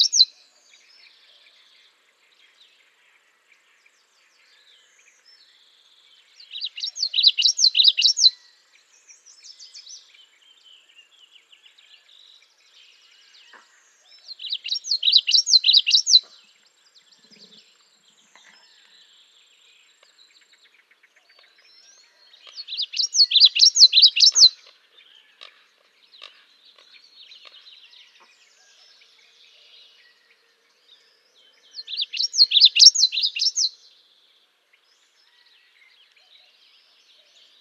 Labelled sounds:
Common Yellowthroat (Geothlypis trichas)
- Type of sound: song